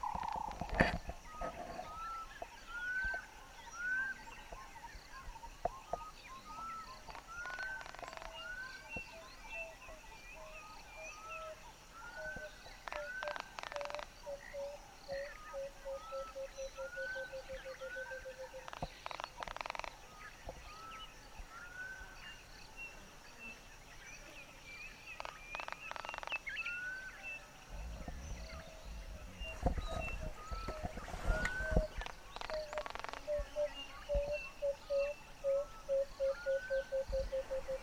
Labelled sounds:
Black Cuckoo (Cuculus clamosus)
- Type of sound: song